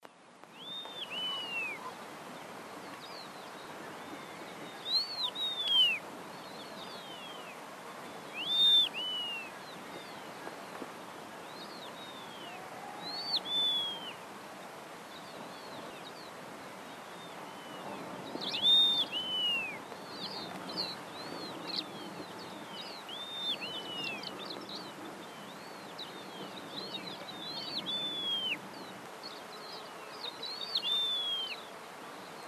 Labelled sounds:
Agulhas Long-billed Lark (Certhilauda brevirostris)
- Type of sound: song
- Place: Mossel Bay, South Cape DC, Western Cape, South Africa
- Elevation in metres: 80
- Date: 2017-12-01 06:30
- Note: Birds calling from a newly ploughed field in the early morning